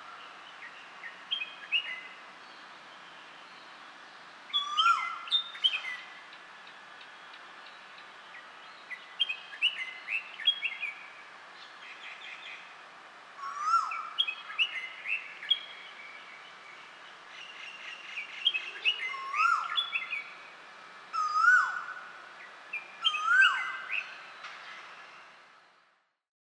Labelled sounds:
Asian Koel (Eudynamys scolopaceus)
- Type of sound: call